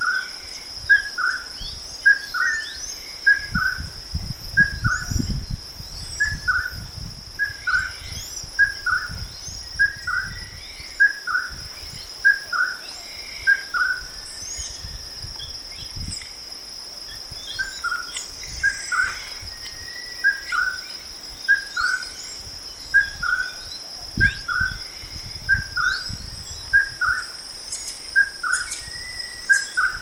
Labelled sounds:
Chestnut-headed Crake (Rufirallus castaneiceps)
- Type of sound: song
- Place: Hatun Sumaku (near Guamani), Cantón Archidona, Napo, Ecuador
- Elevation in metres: 1500
- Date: 2022-10-05 06:04
- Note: Bird singing from below our position in a small wetland area